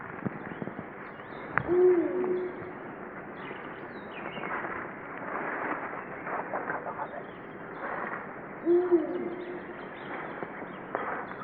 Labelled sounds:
Eurasian Eagle-Owl (Bubo bubo)
- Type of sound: song